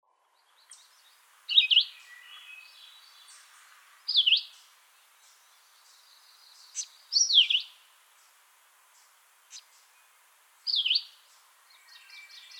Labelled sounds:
Philadelphia Vireo (Vireo philadelphicus)
- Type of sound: song
- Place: Parc national des Grands-Jardins, Charlevoix, Québec, Canada
- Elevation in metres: 700
- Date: 2014-06-08 08:20
- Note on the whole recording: One individual singing from a small tree. Habitat: young mixed forest, mature coniferous forest